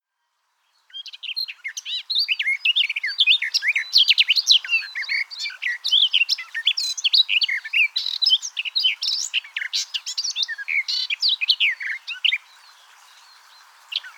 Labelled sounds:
Garden Warbler (Sylvia borin)
- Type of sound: song
- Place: Verdalsora, Verdal, Nord-Trøndelag, Norway
- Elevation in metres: 0
- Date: 2015-06-14 13:00